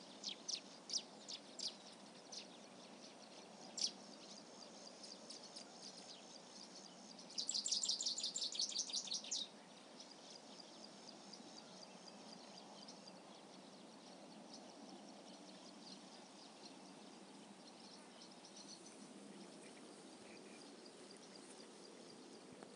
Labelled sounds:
Dead Sea Sparrow (Passer moabiticus)
- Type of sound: song